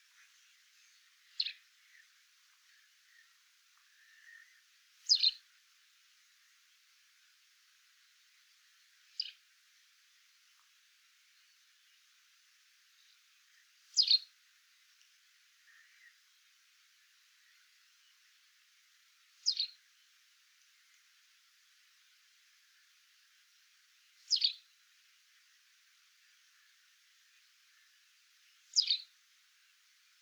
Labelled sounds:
White Wagtail (Motacilla alba)
- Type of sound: call